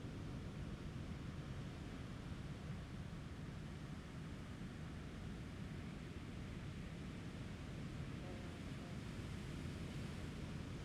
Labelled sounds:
Grey Petrel (Procellaria cinerea)
- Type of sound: song